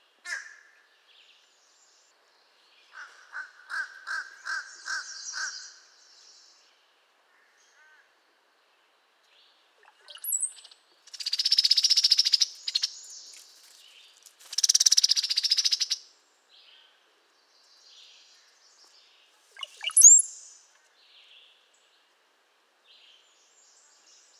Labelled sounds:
Brown-headed Cowbird (Molothrus ater)